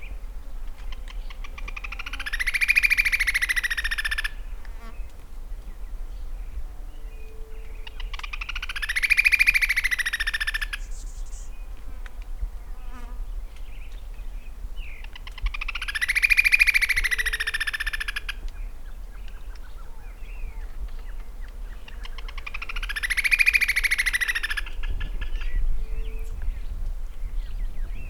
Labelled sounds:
Great Xenops (Megaxenops parnaguae)